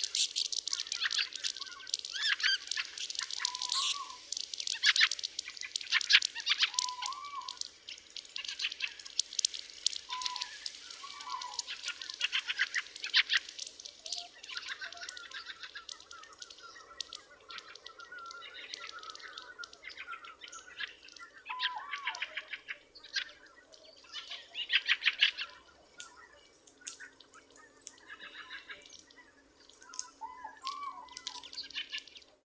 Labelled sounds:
Corn Bunting (Emberiza calandra)
- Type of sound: call